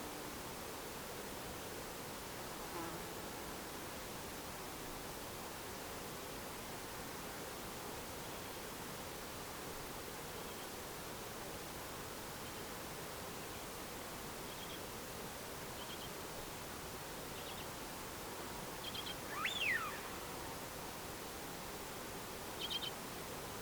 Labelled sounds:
Eurasian Wigeon (Mareca penelope)
- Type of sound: song